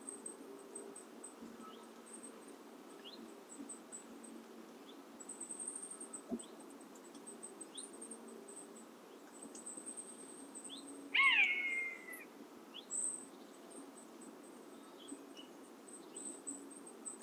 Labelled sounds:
Common Buzzard (Buteo buteo)
- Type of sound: call